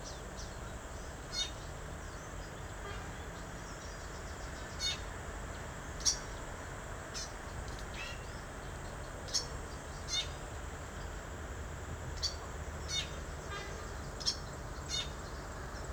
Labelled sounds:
Glossy-backed Drongo (Dicrurus divaricatus)
- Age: adult
- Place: Jabi Recreational Park (near Abuja), Abuja Municipal Area Council, Federal Capital Territory, Nigeria
- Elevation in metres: 440
- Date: 2020-12-03 08:00